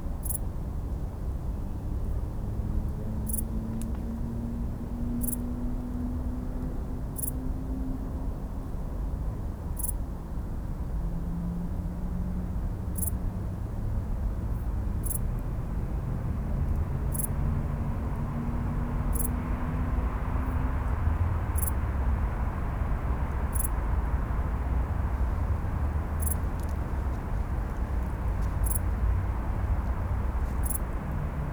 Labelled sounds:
Dark Bush-cricket (Pholidoptera griseoaptera)
- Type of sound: calling song